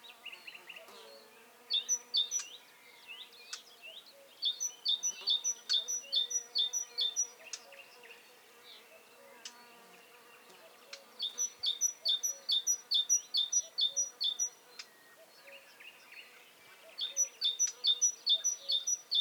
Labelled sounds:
Great Tit (Parus major)
- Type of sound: song